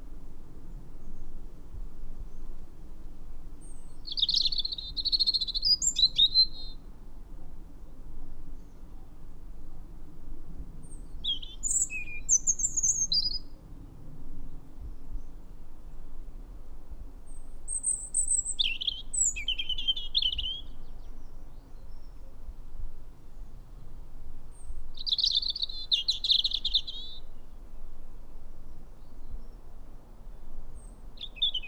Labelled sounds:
European Robin (Erithacus rubecula)
- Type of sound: song